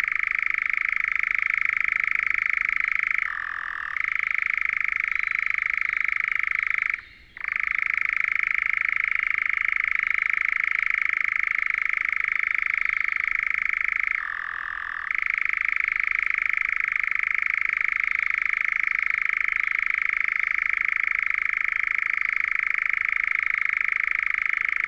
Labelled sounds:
European Nightjar (Caprimulgus europaeus)
- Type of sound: song